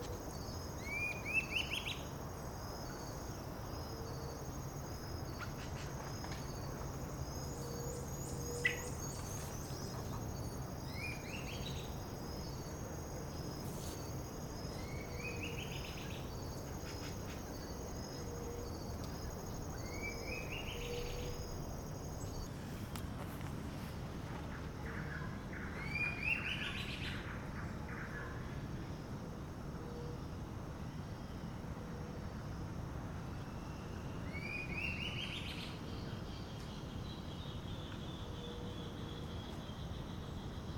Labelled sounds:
Red-billed Scythebill (Campylorhamphus trochilirostris)
- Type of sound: song
- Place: Hotel Fazenda Mato Grosso, Coxipo, Mato Grosso, Brazil
- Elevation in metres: 160
- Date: 2017-04-05 06:30